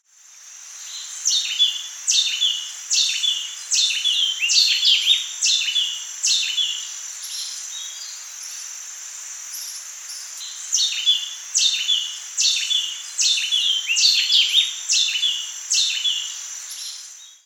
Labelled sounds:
Riverside Wren (Cantorchilus semibadius)
- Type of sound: song
- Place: Talari Mountain Lodge, Costa Rica
- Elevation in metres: 850
- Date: 2019-07-21 09:00
- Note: Looped once